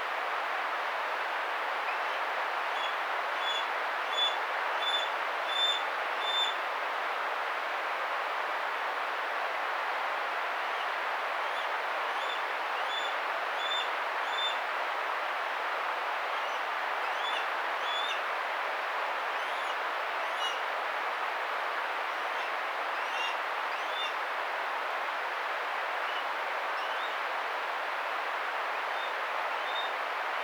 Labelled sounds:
Harris's Hawk (Parabuteo unicinctus)